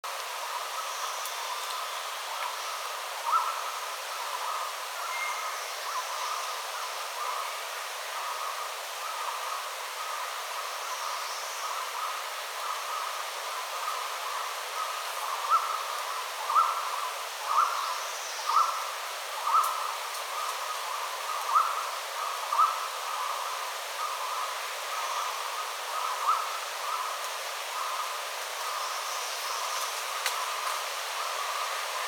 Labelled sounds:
Golden-throated Barbet (Psilopogon franklinii)
- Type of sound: song
- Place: KM 34.5 Trail, Doi Inthanon National Park, Thailand
- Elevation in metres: 1600
- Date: 2019-01-12 08:00